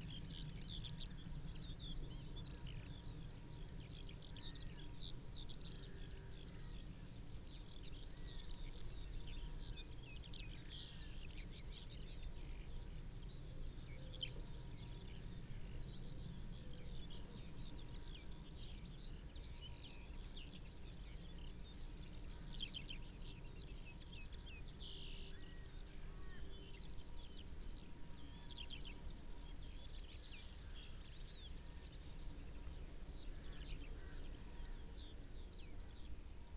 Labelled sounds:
Corn Bunting (Emberiza calandra)
- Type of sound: song